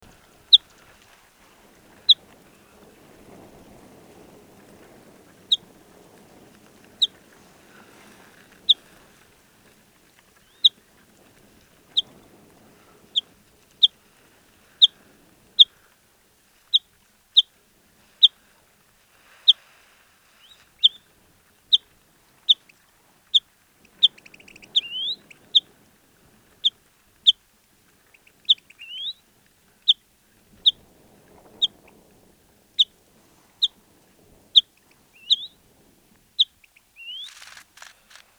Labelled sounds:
Abyssinian Longclaw (Macronyx flavicollis)
- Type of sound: call
- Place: Sanetti Plateau, Ethiopia
- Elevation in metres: 4000
- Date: 2014-12-31 07:30